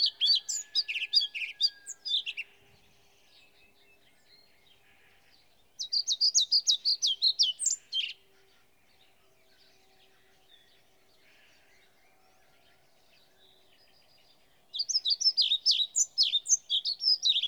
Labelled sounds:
European Pied Flycatcher (Ficedula hypoleuca)
- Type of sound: song